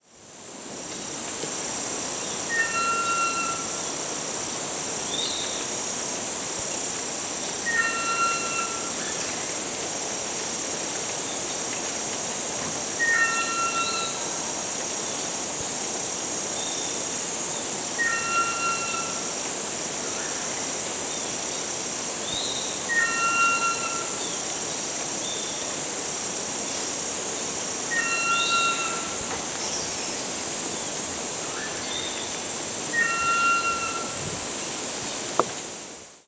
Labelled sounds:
Cinereous Tinamou (Crypturellus cinereus)
- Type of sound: aberrant, song
- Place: Roura, Beauséjour, French Guiana
- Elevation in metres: 110
- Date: 2022-12-23 08:30
- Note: Fist time I hear this kind of frequency break for this specie